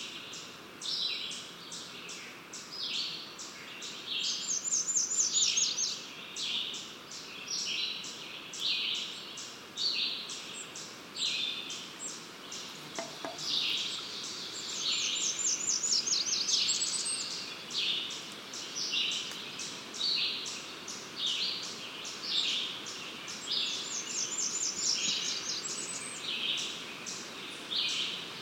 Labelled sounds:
Blackburnian Warbler (Setophaga fusca)
- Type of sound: song